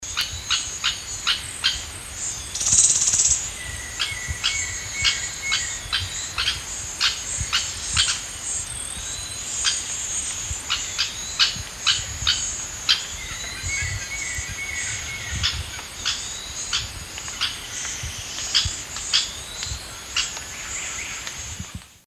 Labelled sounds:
Red-crowned Ant Tanager (Habia rubica)
- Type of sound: call
- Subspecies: rhodinolaema
- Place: Orellana: 'Maxus' road km 37 (27 km SSE Pompeya), Ecuador
- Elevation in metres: 250
- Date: 1994-11-13